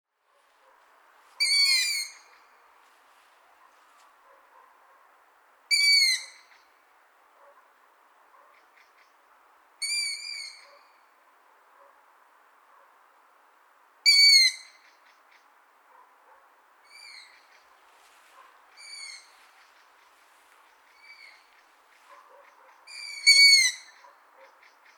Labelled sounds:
Long-eared Owl (Asio otus)
- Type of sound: begging call
- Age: juvenile
- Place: Mława (near Mlawa), Mława County, Masovian Voivodeship, Poland
- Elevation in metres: 140
- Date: 2014-06-19 22:00